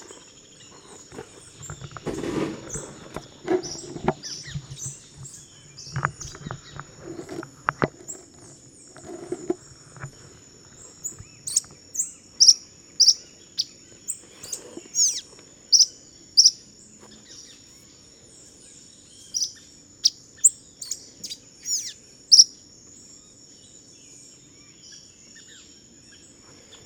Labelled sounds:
Scaly-breasted Hummingbird (Phaeochroa cuvierii)
- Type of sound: song